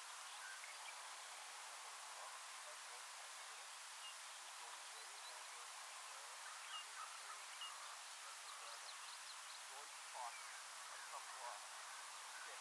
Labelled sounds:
Piping Plover (Charadrius melodus)
- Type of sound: call